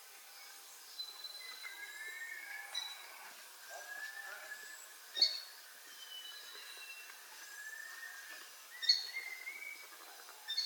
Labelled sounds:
Rufous-tailed Flatbill (Ramphotrigon ruficauda)
- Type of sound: dawn song